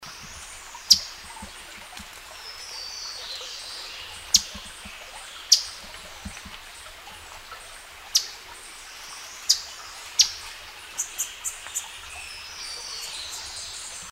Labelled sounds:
Worm-eating Warbler (Helmitheros vermivorum)
- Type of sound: call
- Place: Schoolhouse Gap Trail, Great Smoky Mountains National Park, Tennessee, United States
- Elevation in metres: 500
- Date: 2012-06-03
- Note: both 'chuck' and 'whit' calls